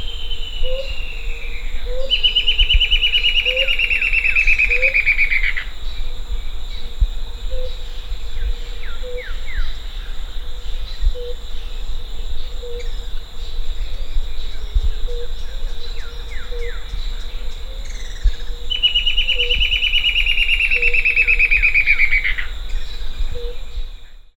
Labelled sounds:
White-browed Antbird (Myrmoborus leucophrys)
- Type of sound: song